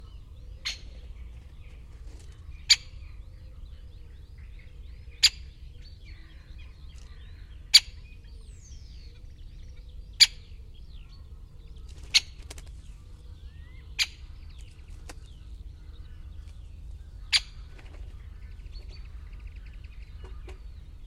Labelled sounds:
Great Spotted Woodpecker (Dendrocopos major)
- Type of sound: call
- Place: Häcklebergsviken, Trögden, Uppsala län, Sweden
- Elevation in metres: 0
- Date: 2018-05-08 07:13
- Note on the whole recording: SNR 53dB(ISO/ITU) Obs på Artportalen